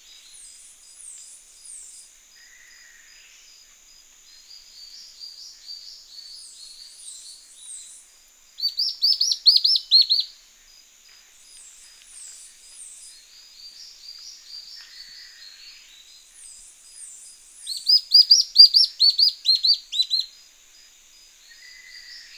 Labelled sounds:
Spot-backed Antbird (Hylophylax naevius)
- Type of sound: song